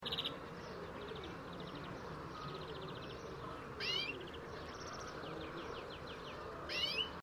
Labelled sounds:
European Greenfinch (Chloris chloris)
- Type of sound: call
- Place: Albatàrrec, Lleida, Catalonia, Spain
- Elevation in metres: 150
- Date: 2014-07-06 13:09
- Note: same bird as XC185776